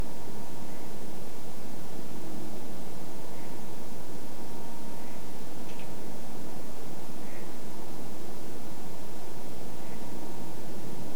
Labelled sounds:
Mallard (Anas platyrhynchos)
- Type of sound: nocturnal flight call
- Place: Beaumont-lès-Valence, Drôme, Auvergne-Rhône-Alpes, France
- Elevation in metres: 150
- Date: 2020-04-15 00:39